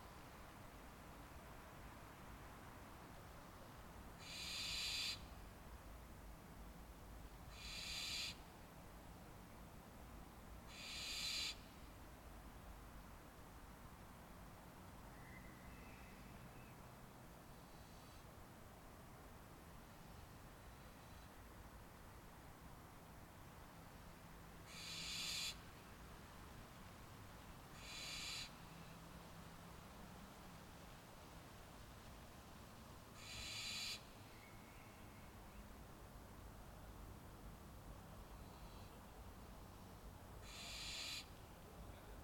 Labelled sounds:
Western Barn Owl (Tyto alba)